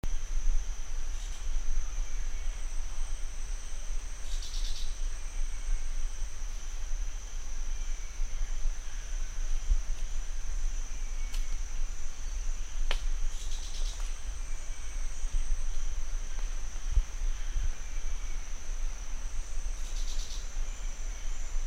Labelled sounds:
Golden-sided Euphonia (Euphonia cayennensis)
- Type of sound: song
- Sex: male
- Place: Manaus, Amazonas, Brazil
- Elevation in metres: 120
- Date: 2011-01-23 08:30